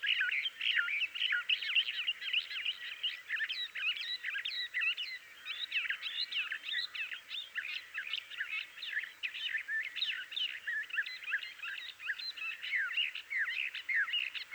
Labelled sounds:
Bendire's Thrasher (Toxostoma bendirei)
- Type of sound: song